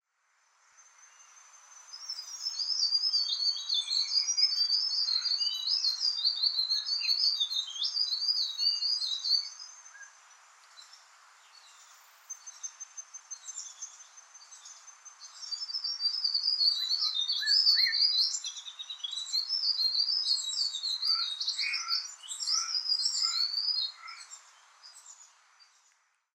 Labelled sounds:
Verditer Flycatcher (Eumyias thalassinus)
- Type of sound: song
- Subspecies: thalassoides
- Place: Gohtong Jaya, Pahang, Malaysia
- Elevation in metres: 950
- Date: 2023-08-17 09:00